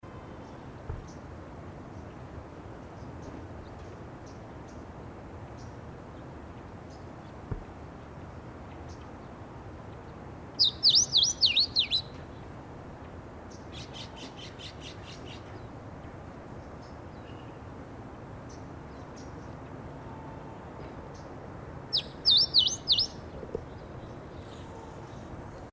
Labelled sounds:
Sooty Fox Sparrow (Passerella unalaschcensis)
- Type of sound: song
- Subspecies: sinuosa
- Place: Davis, Yolo County, California, United States
- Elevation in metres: 10
- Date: 2015-11-07 09:00